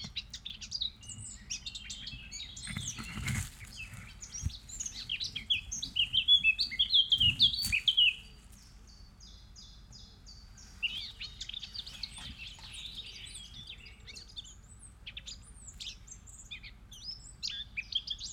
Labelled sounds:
Eurasian Blackcap (Sylvia atricapilla)
- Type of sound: song